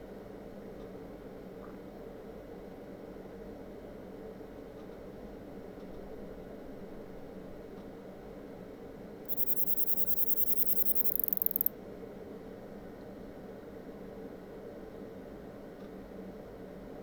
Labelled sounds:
Platycleis affinis
- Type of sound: calling song